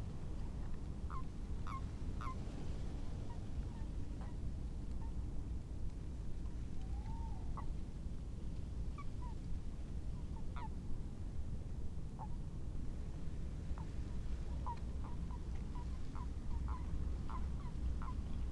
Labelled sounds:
Common Toad (Bufo bufo)
- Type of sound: advertisement call